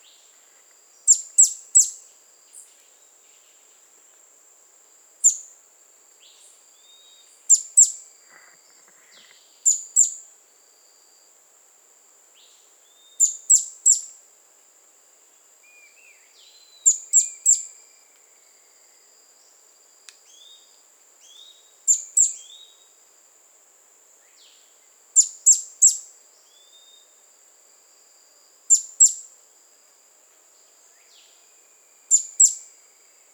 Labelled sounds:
Slender-billed Xenops (Xenops tenuirostris)
- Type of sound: song
- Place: Reserva Natural Palmarí, Rio Javarí, AM, Brazil
- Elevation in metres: 80
- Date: 2020-09-26 09:30